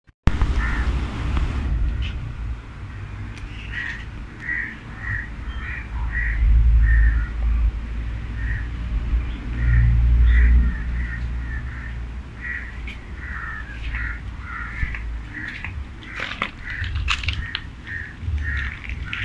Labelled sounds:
House Crow (Corvus splendens)
- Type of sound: alarm call, call, flight call
- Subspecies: protegatus
- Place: Palaiyoothu, Trincomalee, Eastern Province, Sri Lanka
- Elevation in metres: 20
- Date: 2021-05-02 15:30